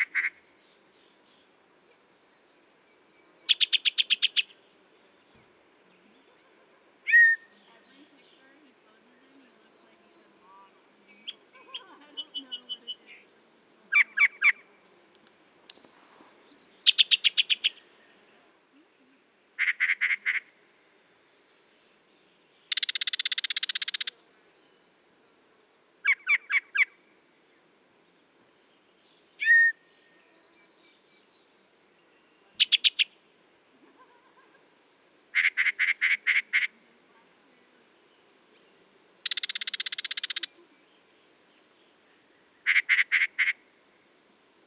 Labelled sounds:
Yellow-breasted Chat (Icteria virens)
- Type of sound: song